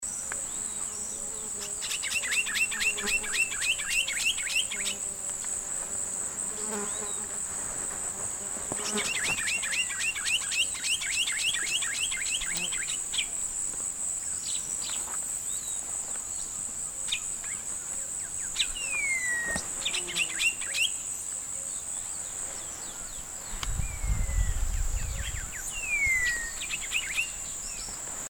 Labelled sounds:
Blue-grey Saltator (Saltator coerulescens)
- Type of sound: call, song
- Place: Humedal Los Donacobius, Vda San Jorge - Morelia, Caquetá, Colombia
- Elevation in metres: 240
- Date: 2021-09-23 10:00